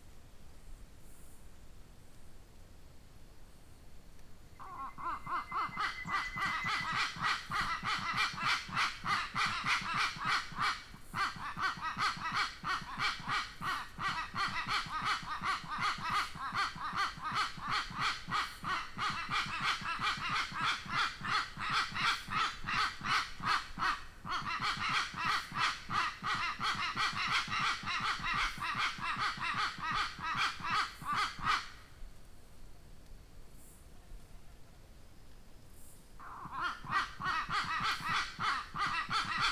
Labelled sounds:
Invisible Rail (Habroptila wallacii)